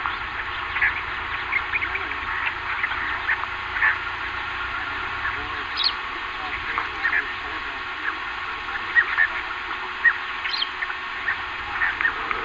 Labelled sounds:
Chestnut-bellied Sandgrouse (Pterocles exustus)
- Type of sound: flight call
- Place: Desert National Park, Thar Desert, near Jaisalmer, Rajasthan, India
- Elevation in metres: 170
- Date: 2016-01-14 17:30